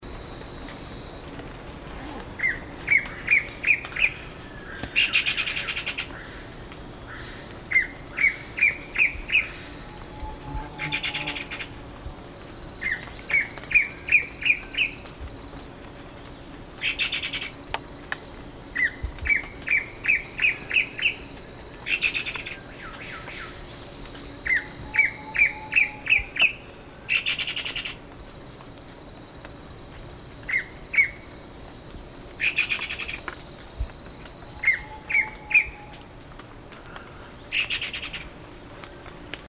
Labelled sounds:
Black Antbird (Cercomacroides serva)
- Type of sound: song
- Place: Orellana: 'Maxus' road km 37 (27 km SSE Pompeya), Ecuador
- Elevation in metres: 250
- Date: 1994-07-17